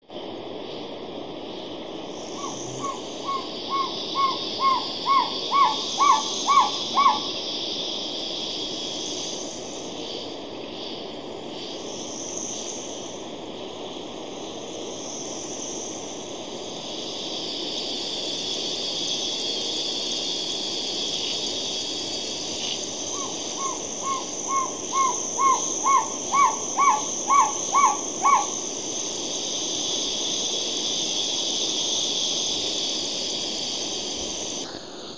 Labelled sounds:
Choco Trogon (Trogon comptus)
- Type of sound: song
- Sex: male
- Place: Un Poco del Choco, Pichincha, Ecuador
- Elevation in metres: 1700
- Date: 2013-03-19 11:00